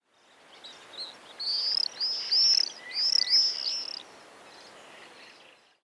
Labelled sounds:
Common Swift (Apus apus)
- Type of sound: flight call
- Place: Kurgja, Põhja-Pärnumaa Rural Municipality, Pärnu maakond, Estonia
- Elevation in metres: 40
- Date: 2022-05-24 18:00